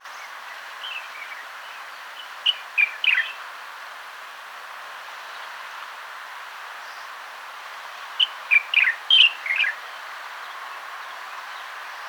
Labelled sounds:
Light-vented Bulbul (Pycnonotus sinensis)
- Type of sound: song
- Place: 東引資源回收場, Taiwan
- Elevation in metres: 40
- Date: 2022-04-22 06:00